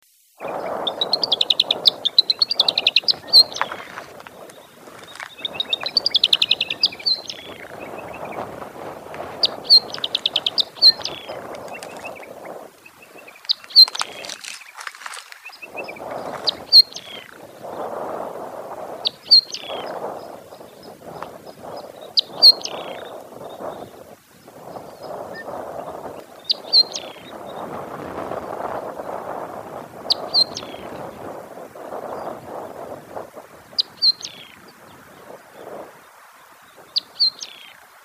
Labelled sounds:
Karoo Lark (Calendulauda albescens)
- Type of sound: song
- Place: West Coast National Park, Langebaan, South Africa
- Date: 2011-10-16